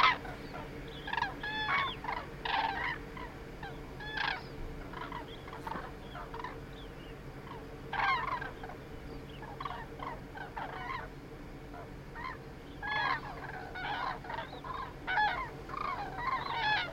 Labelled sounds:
Common Crane (Grus grus)
- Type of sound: flight call